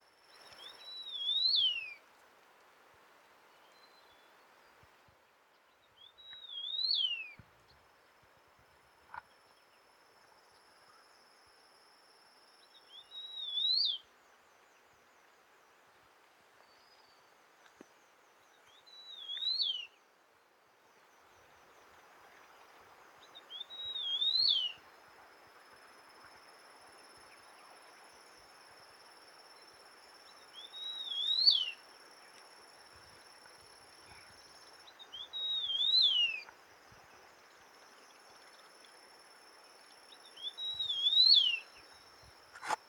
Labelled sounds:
Sunda Bush Warbler (Horornis vulcanius)
- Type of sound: call, song
- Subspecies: oreophilus
- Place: Gunung Alab Resort, Crocker Range NP, Sabah, Borneo, Malaysia
- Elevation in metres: 1800
- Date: 2009-07-07 09:15